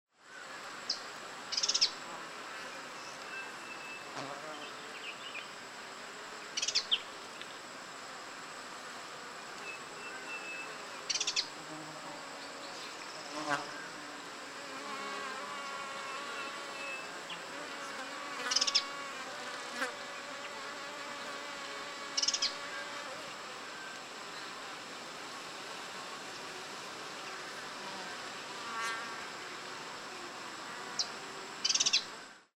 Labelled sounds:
Purple-banded Sunbird (Cinnyris bifasciatus)